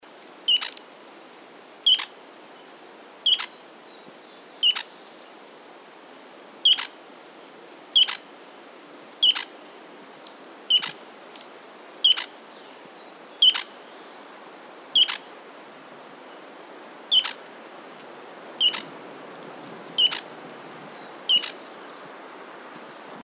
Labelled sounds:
Grey-backed Tachuri (Polystictus superciliaris)
- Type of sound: call
- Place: Serra do Cipó, MG, Brazil
- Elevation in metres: 1200
- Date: 2009-08-18 07:27